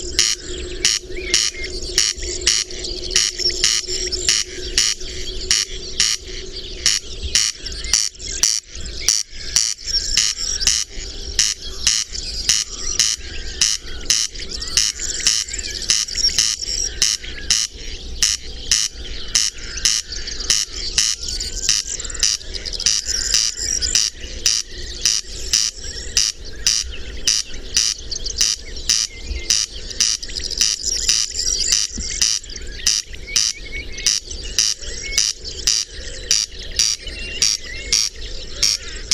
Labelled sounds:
Corn Crake (Crex crex)
- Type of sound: song